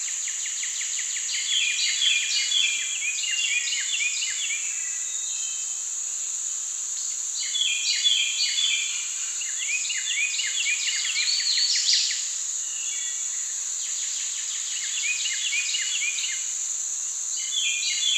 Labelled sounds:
Carolina Wren (Thryothorus ludovicianus)
- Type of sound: song